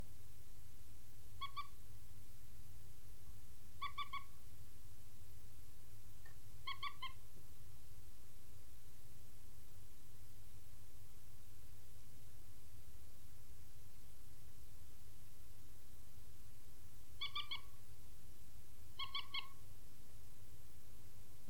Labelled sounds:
Common Moorhen (Gallinula chloropus)
- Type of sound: flight call, nocturnal flight call
- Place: Great Britain (near Hunmanby), North Yorkshire, England, United Kingdom
- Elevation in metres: 60
- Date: 2020-06-01 01:49